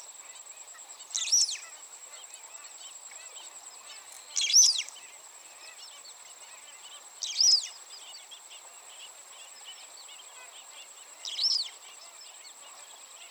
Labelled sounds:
Plumed Whistling Duck (Dendrocygna eytoni)
- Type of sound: call
- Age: adult
- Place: Roebuck Plains, Shire of Broome, Western Australia, Australia
- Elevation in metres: 10
- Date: 2023-01-19 07:00
- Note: High pass filter to 1500 Hz (12 dB)